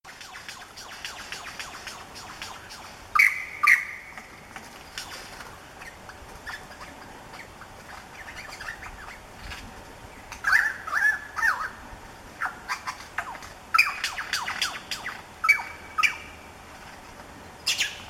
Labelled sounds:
Superb Lyrebird (Menura novaehollandiae)
- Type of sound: song
- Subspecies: victoriae
- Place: Yarra Ranges National Park (near Warburton), Victoria, Australia
- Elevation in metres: 1100
- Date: 2014-09-14 11:00